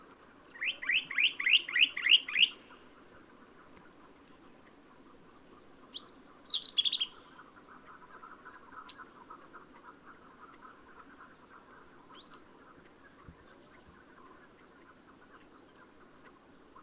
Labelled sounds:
Eastern Rock Nuthatch (Sitta tephronota)
- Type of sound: song
- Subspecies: tephronota
- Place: Tadzhyzaray, Kazakhstan
- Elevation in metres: 815
- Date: 2011-04-20 07:58
- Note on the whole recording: part 2